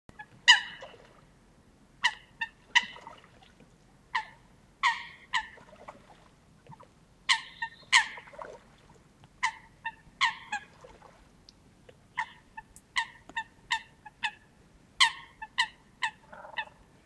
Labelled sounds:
Eurasian Coot (Fulica atra)
- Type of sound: call
- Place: Ziestsee (near Heidesee), Brandenburg, Germany
- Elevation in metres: 40
- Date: 2015-03-19 07:20